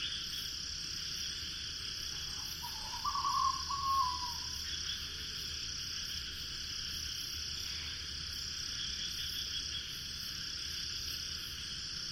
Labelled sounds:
Philippine Pitta (Erythropitta erythrogaster)
- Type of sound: song
- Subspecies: inspeculata
- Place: Beo, Kabupaten Kepulauan Talaud, Sulawesi Utara, Indonesia
- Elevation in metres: 30
- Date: 2017-07-23 09:30